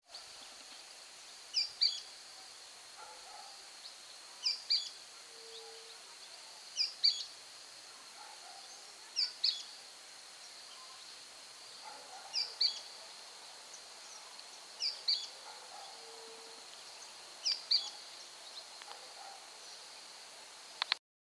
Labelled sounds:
Sooty-fronted Spinetail (Synallaxis frontalis)
- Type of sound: song
- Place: Belo Oriente, Minas Gerais, Brazil
- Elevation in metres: 260
- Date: 2014-07-10 12:00